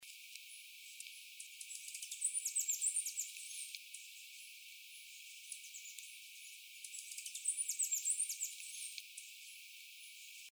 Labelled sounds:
Tyrian Metaltail (Metallura tyrianthina)
- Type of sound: song
- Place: Planada de las Diglossas, Colombia
- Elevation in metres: 2000
- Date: 2021-12-02 10:30